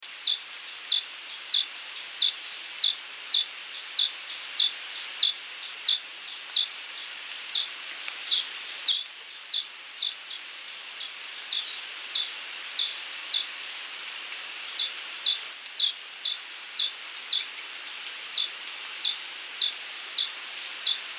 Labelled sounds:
Long-billed Hermit (Phaethornis longirostris)
- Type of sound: song
- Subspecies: baroni
- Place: Manglares Churute NR, Guayas, Ecuador
- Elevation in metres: 30
- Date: 2018-03-23